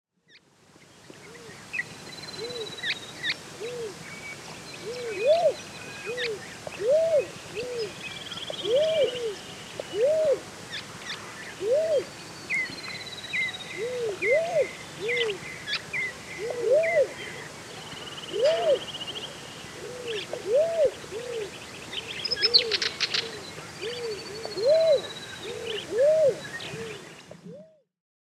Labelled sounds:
Crested Pigeon (Ocyphaps lophotes)
- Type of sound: song
- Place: White Cliffs, Central Darling Shire Council, New South Wales, Australia
- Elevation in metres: 160
- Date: 2019-08-24 07:00